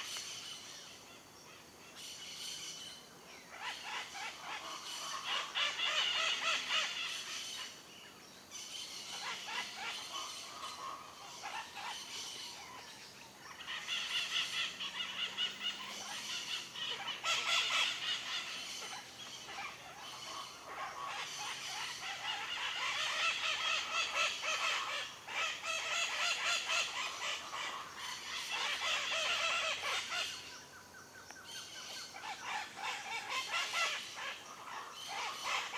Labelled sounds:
White-eyed Parakeet (Psittacara leucophthalmus)
- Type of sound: song